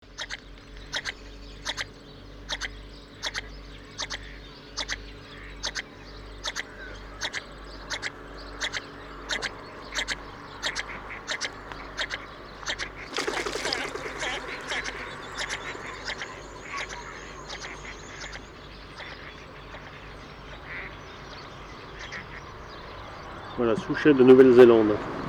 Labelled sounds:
Australasian Shoveler (Spatula rhynchotis)
- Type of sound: call
- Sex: male
- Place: Kinleith, South Waikato District, Waikato, New Zealand
- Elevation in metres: 220
- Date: 2013-10-06 10:00